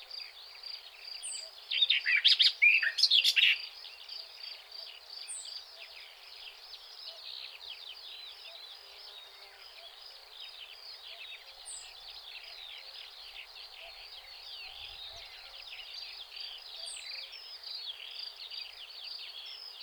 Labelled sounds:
Barred Warbler (Curruca nisoria)
- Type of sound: song